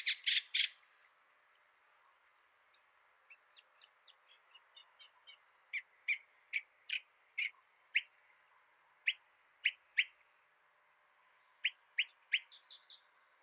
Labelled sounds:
Eurasian Reed Warbler (Acrocephalus scirpaceus)
- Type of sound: song